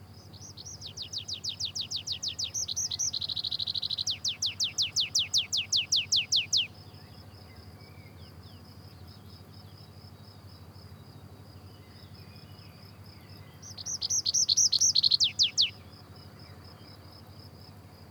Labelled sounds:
Tree Pipit (Anthus trivialis)
- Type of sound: song